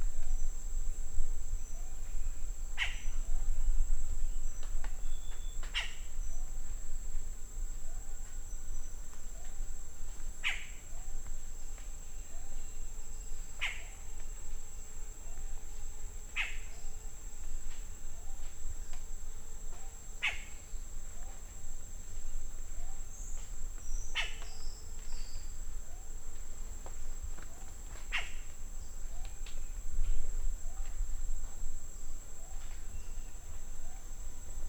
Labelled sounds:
Black-tipped Cotinga (Carpodectes hopkei)
- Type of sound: call